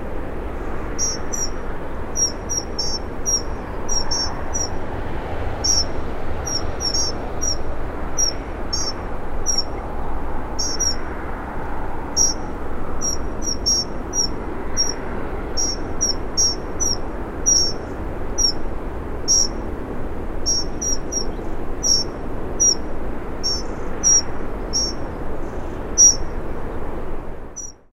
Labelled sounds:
Dunnock (Prunella modularis)